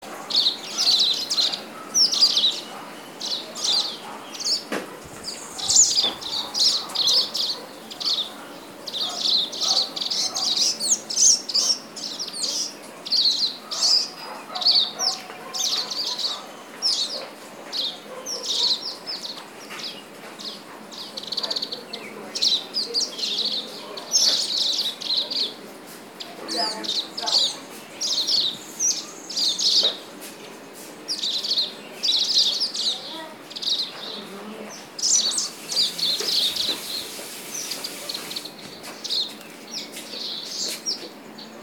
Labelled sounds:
Mauritius Grey White-eye (Zosterops mauritianus)
- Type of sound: call
- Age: juvenile
- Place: Port Louis, Port Louis, Port Louis, Mauritius
- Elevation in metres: 280
- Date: 2014-10-22 09:30